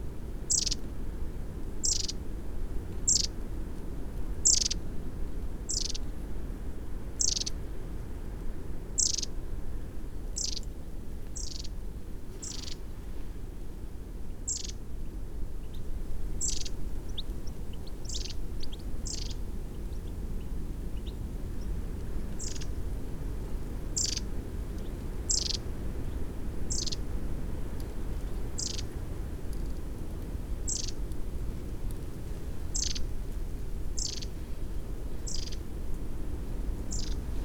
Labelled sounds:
Long-tailed Tit (Aegithalos caudatus)
- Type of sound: call